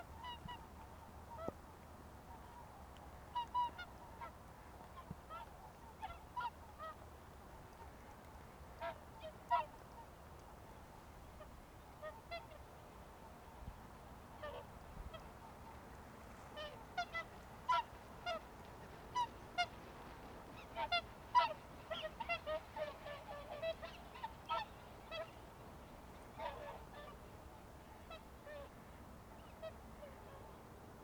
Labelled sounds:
Whooper Swan (Cygnus cygnus)
- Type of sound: flight call
- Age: adult
- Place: Gmina Rydzyna (near Kłoda), leszczyński, Wielkopolskie, Poland
- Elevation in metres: 80
- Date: 2021-01-27 16:00
- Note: Small water (1-2 ha) reservoir - gravel pit. 6 adult birds in flight. Recorder Zoom H1N